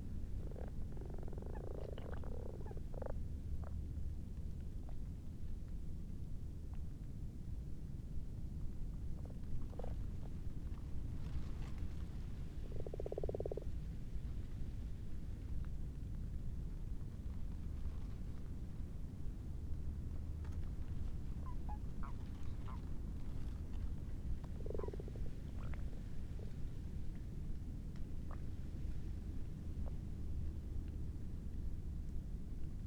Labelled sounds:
Common Frog (Rana temporaria)
- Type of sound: advertisement call